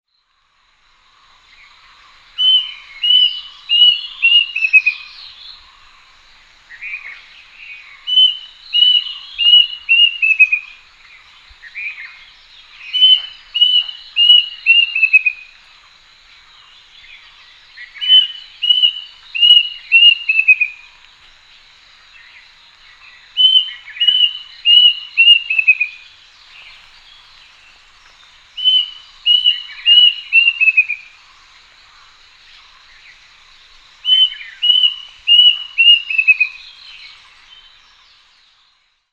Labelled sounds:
Plaintive Cuckoo (Cacomantis merulinus)
- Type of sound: song
- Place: Digboi, Assam, India
- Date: 2007-04-05